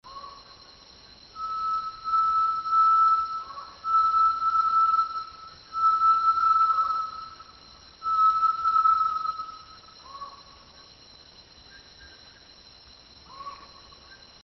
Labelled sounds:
Great Tinamou (Tinamus major)
- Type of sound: song
- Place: Inambari (near Los Hormigas), Tambopata, Madre de Dios, Peru
- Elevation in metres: 260
- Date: 2019-07-01 13:30